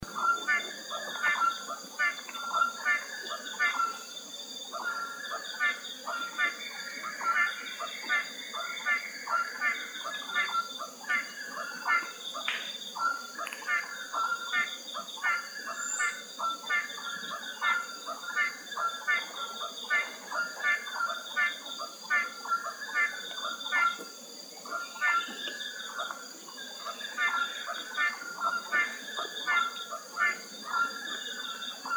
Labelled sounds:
Chestnut Wattle-eye (Platysteira castanea)
- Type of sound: call
- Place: northern section along road, Kibale Forest, W Uganda, Uganda
- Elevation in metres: 1400
- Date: 2015-03-06 08:59